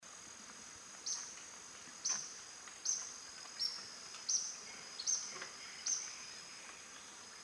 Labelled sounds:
Spotted Tody-Flycatcher (Todirostrum maculatum)
- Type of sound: song
- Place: Rio Teles Pires, Parque Nacional do Juruena, Apiacás, Mato Grosso, Brazil
- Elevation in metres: 100
- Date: 2008-03-07 17:21
- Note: DCB 614-20e